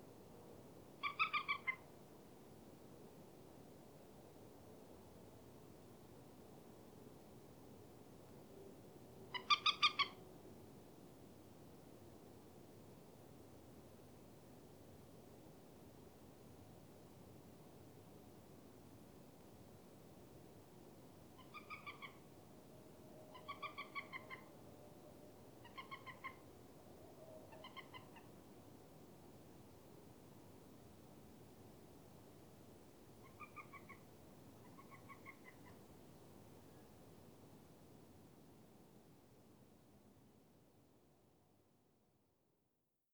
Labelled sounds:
Common Moorhen (Gallinula chloropus)
- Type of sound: flight call